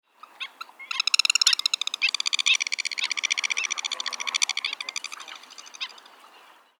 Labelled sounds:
Long-toed Lapwing (Vanellus crassirostris)
- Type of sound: call
- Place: Chikuni, Bangweulu, Zambia
- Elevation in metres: 1200
- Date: 2020-07-23